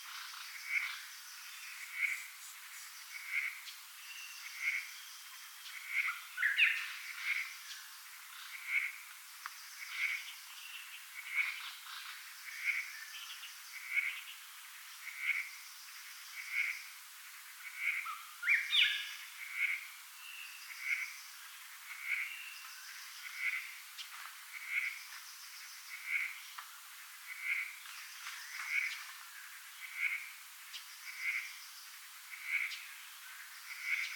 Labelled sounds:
Dark Batis (Batis crypta)
- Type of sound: call
- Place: Dibililo camp, Mafwemiro forest, Mpwapwa, Dodoma Region, Tanzania
- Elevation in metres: 1972
- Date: 2019-06-03 18:12